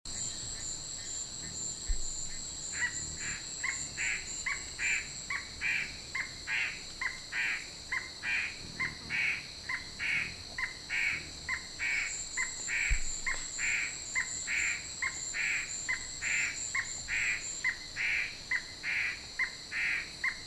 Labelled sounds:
Grey Antbird (Cercomacra cinerascens)
- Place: PNN Chiribiquete, cunaré- Amú, Colombia
- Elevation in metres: 350
- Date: 2001-01-02